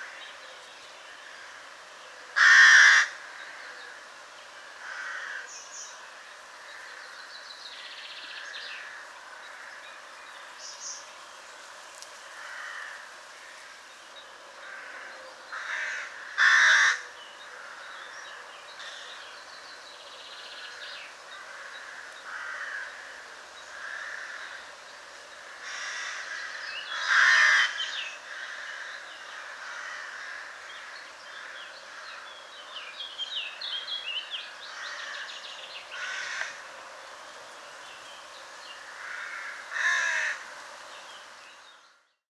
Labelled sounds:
Rook (Corvus frugilegus)
- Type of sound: call